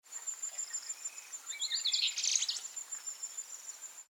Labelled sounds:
Little Weaver (Ploceus luteolus)
- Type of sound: song
- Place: Ishasha, Queen Elizabeth National Park, Uganda
- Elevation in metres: 1000
- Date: 2015-03-02 15:15